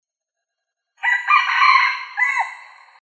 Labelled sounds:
Red Junglefowl (Gallus gallus)
- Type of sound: song
- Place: Pasir Ris Park, Singapore
- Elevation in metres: 10
- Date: 2017-12-31 00:00